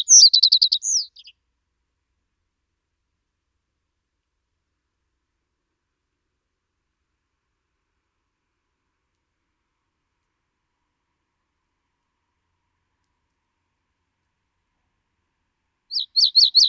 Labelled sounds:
Common Reed Bunting (Emberiza schoeniclus)